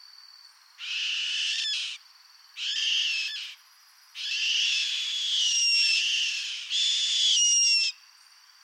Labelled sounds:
Grey-backed Hawk (Pseudastur occidentalis)
- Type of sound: call
- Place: El Oro: upper Buenaventura reserve, Ecuador
- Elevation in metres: 900
- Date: 2015-07-07 09:30